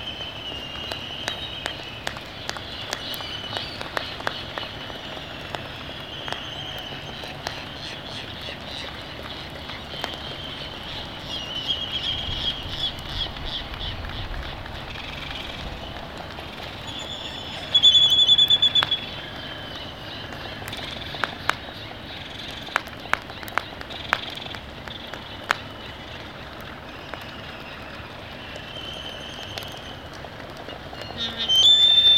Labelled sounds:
Laysan Albatross (Phoebastria immutabilis)